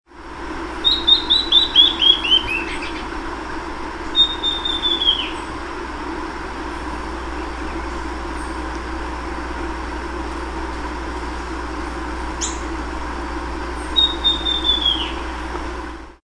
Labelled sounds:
Southern Chestnut-tailed Antbird (Sciaphylax hemimelaena)
- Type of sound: song
- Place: Palmerani Track, Puno, Peru
- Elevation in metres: 1155
- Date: 2011-05-26 12:40
- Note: Pair after playback, both 1 m. off ground in forest understory. Surrounding area mostly shade coffee. Female sings first, then male twice